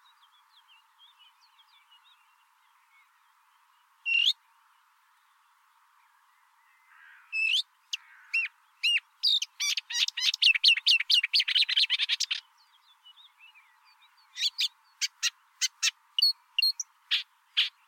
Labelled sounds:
Marsh Warbler (Acrocephalus palustris)
- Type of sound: song